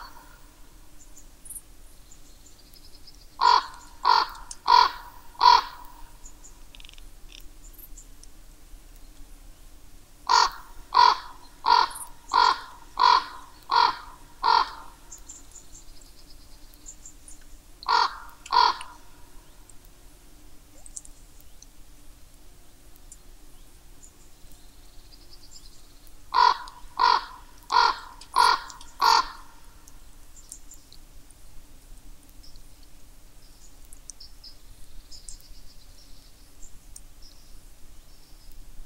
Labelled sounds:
Northern Raven (Corvus corax)
- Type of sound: call